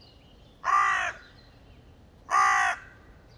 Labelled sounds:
Hooded Crow (Corvus cornix)
- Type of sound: alarm call, call
- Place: Berlin-Kreuzberg, Germany
- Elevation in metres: 40
- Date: 2023-05-22 06:29